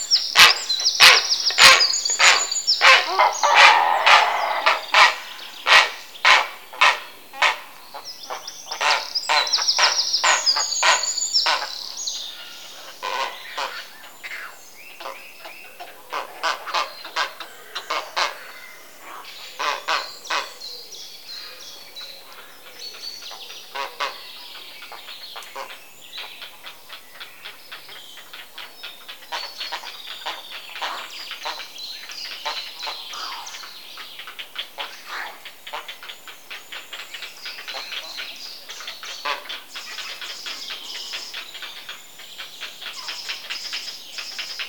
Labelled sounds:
Grey Heron (Ardea cinerea)